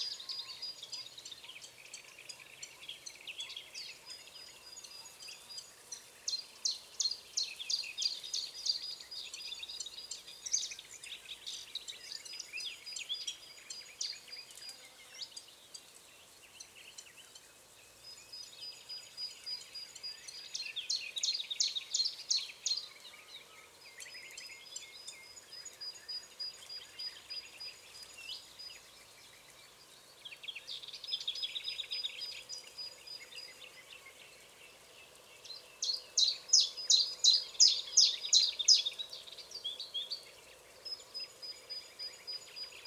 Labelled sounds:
Common Chiffchaff (Phylloscopus collybita)
- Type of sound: song